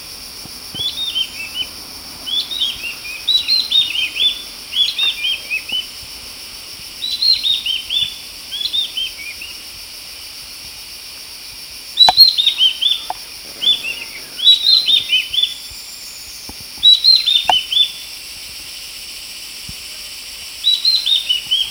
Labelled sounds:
Mountain Wren-Babbler (Gypsophila crassa)
- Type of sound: song
- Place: Kinabalu Park Hotel, Kinabalu Park, Ranau, Sabah, Malaysia
- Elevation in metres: 1600
- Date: 2018-07-30 11:00